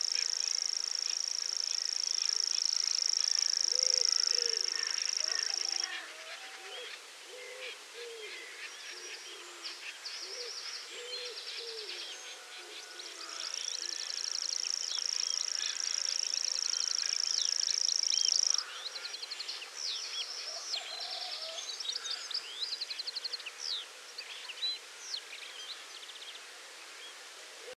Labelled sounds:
Common Grasshopper Warbler (Locustella naevia)
- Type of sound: song